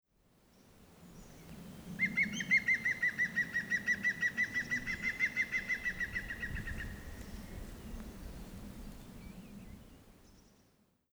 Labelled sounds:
European Green Woodpecker (Picus viridis)
- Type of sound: song
- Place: Naturpark Stromberg-Heuchelberg, Baden-Württemberg, Germany
- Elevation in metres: 260
- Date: 2016-03-20
- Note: Edge of mixed forest. Early afternoon